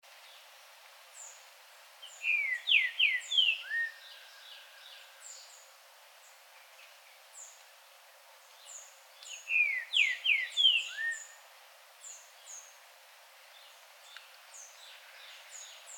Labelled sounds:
Green-winged Saltator (Saltator similis)
- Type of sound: song
- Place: Estação Ecológica de Santa Lúcia, Santa Teresa, Espírito Santo, Brazil
- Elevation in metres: 650
- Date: 2016-09-17 11:30